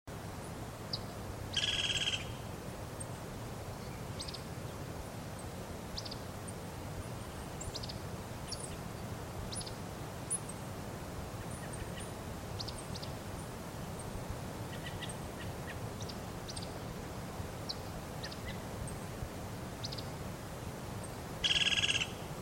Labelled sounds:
Crimson-mantled Woodpecker (Colaptes rivolii)
- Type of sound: call
- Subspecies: rivolii
- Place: Rio Oirá, frontera con Colombia, Apure, Venezuela
- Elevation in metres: 2350
- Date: 1986-01-05 05:40